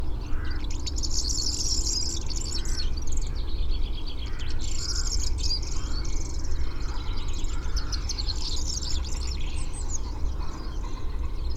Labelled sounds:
Corn Bunting (Emberiza calandra)
- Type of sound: call, song
- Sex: female, male
- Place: Ryedale District (near West Lutton), North Yorkshire, England, United Kingdom
- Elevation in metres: 90
- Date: 2008-03-05 07:09
- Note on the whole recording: Corn bunting roost ... unfiltered ... parabolic reflector ... automotive noise